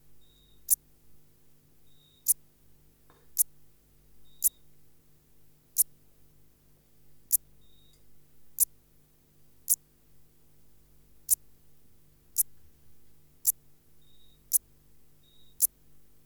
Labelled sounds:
Epirus Marbled Bush-cricket (Eupholidoptera epirotica)
- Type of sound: calling song